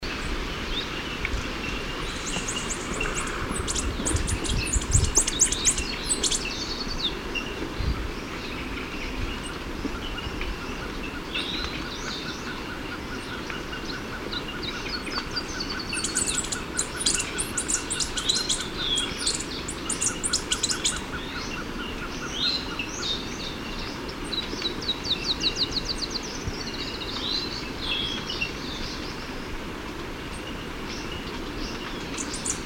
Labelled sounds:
Lacrimose Mountain Tanager (Anisognathus lacrymosus)
- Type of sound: song
- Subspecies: palpebrosus
- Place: Sucumbíos: 3 km E Santa Bárbara, Ecuador
- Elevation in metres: 2650
- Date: 1991-09-20 06:05